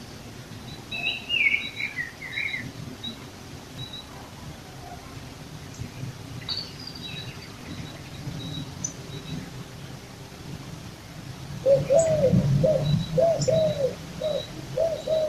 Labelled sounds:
Eurasian Collared Dove (Streptopelia decaocto)